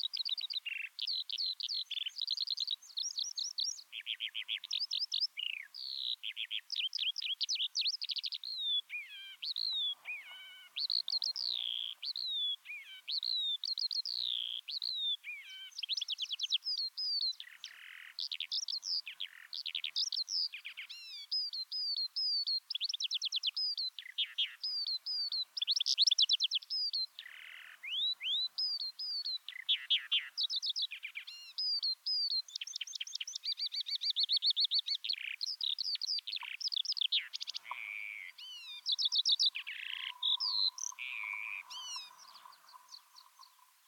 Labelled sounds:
Eurasian Skylark (Alauda arvensis)
- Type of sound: song